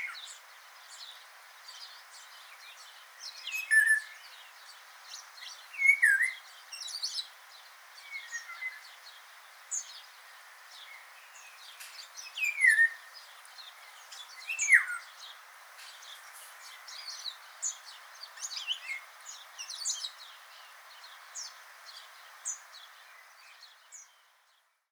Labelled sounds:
Indian Golden Oriole (Oriolus kundoo)